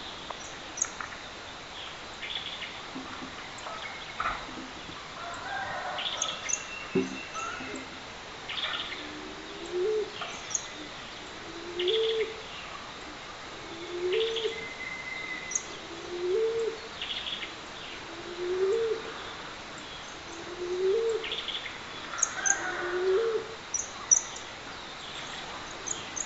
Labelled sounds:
Malagasy Turtle Dove (Nesoenas picturatus)
- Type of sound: song